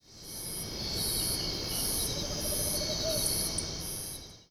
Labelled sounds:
Tropical Screech Owl (Megascops choliba)
- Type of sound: song
- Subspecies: cruciger
- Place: Arutam community, Ecuador
- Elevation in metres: 950
- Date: 2013-10-30 19:00
- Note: Low-pass filter (2000Hz, 6dB)